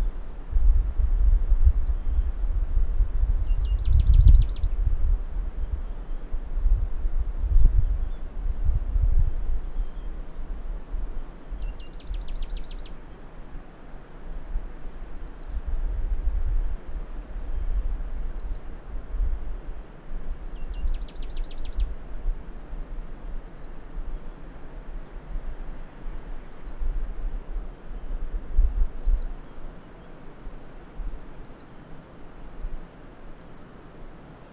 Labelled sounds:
Cinnamon Bracken Warbler (Bradypterus cinnamomeus)
- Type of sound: song